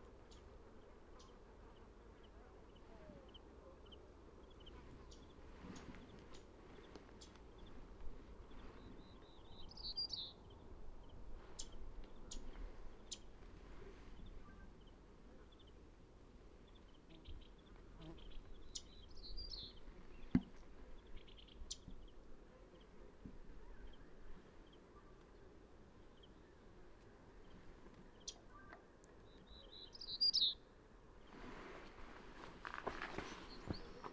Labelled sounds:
Black-throated Grey Warbler (Setophaga nigrescens)
- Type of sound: song